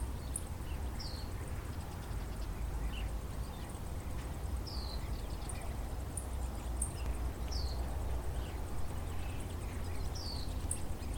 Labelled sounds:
Corn Bunting (Emberiza calandra)
- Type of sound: call
- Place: Alt Camp (near El Pla de Santa Maria), Tarragona, Catalunya, Spain
- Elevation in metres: 320
- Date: 2020-09-04 08:30